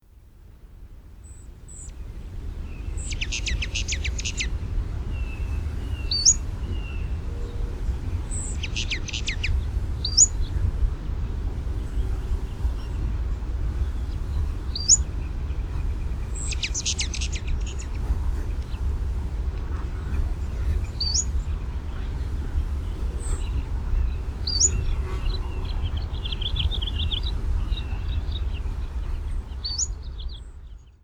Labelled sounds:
Allen's Hummingbird (Selasphorus sasin)
- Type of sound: song
- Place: Morro Bay, San Luis Obispo, California, United States
- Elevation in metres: 10
- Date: 1997-06-09
- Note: I'm thinking Allen's or Rufous. Can anyone tell the difference between an Allen's and a Rufous Hummingbird? On Xeno for Rufous: XC27727. And Allen's on Xeno: XC17835 . My Stokes CD has no "song" for Allen's, and the Rufous is rather static-y